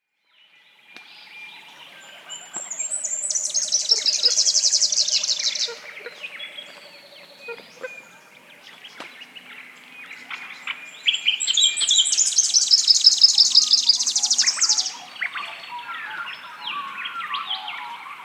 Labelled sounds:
Superb Fairywren (Malurus cyaneus)
- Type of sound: song
- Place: Dunn's Swamp, Wollemi National Park, New South Wales, Australia
- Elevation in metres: 650
- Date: 2016-10-24 07:00